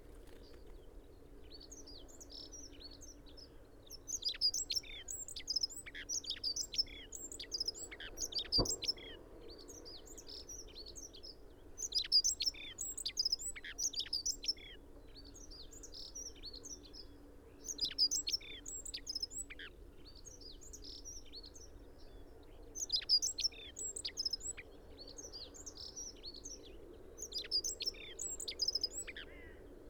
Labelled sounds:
Dunnock (Prunella modularis)
- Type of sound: song